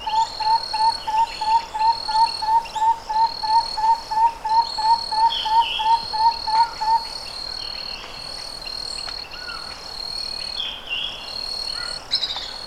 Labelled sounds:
Spotted Bamboowren (Psilorhamphus guttatus)
- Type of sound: song